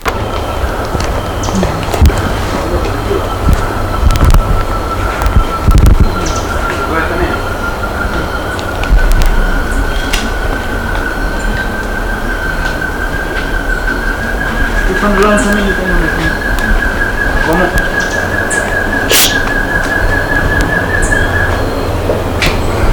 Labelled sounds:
Schwartz's Antthrush (Chamaeza turdina)
- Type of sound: song
- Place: Henri Pittier Nat. Park, Venezuela
- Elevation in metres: 1200
- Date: 2000-05-02
- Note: Choroni Road. Human voices in background